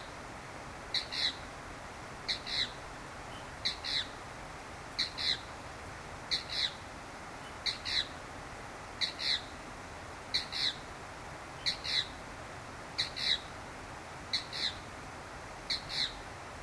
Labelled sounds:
White-browed Tapaculo (Scytalopus superciliaris)
- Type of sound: song